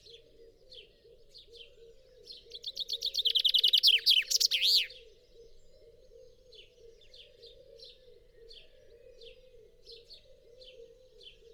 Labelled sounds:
Common Chaffinch (Fringilla coelebs)
- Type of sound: song
- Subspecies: coelebs
- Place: Ryedale District (near Helperthorpe), North Yorkshire, England, United Kingdom
- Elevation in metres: 80
- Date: 2019-04-30 05:26